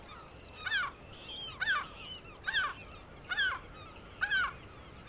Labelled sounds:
Water Rail (Rallus aquaticus)
- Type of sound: call
- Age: adult
- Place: Arrondissement de Quimper (near Fouesnant), Finistère, Bretagne, France
- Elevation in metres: 20
- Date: 2022-02-23 08:17